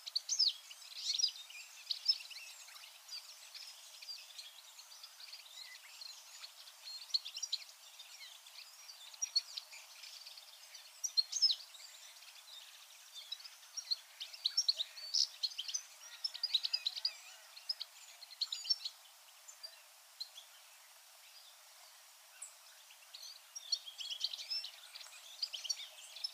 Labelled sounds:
Redwing (Turdus iliacus)